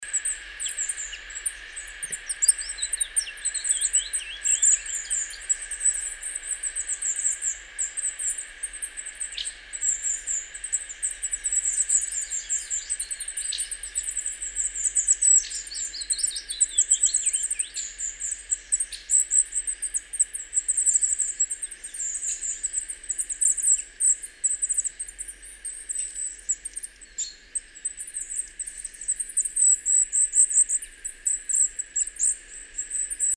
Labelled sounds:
Goldcrest (Regulus regulus)
- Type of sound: call
- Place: Meadow Nannhofen, Oberbayern, Bayern, Germany
- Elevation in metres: 550
- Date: 2017-08-26 09:00
- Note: I saw Goldcrests, that doesn't mean there wasn't any Firecrests there. Pine wood. Editing: High-pass filter, cutoff frequency 2kHz, some amplification. Equipment: Olympus WS-822 digital recorder with Wildtronics Mono amplified parabolic microphone